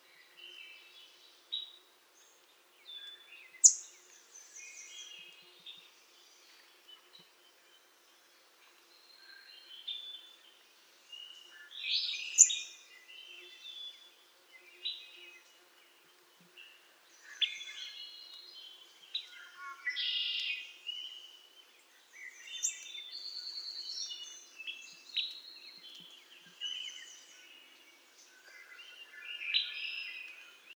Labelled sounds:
Alder Flycatcher (Empidonax alnorum)